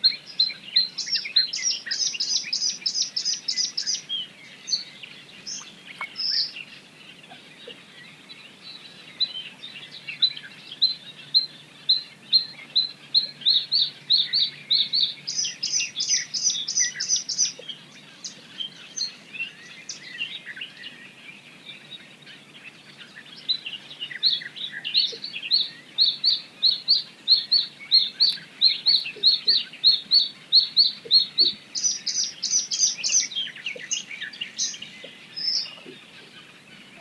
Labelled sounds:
Bluethroat (Luscinia svecica)
- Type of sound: song